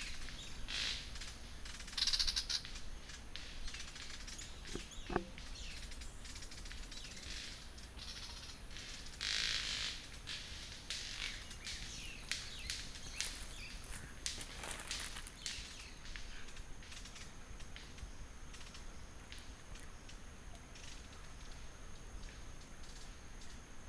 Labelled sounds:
Bay Wren (Cantorchilus nigricapillus)
- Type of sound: call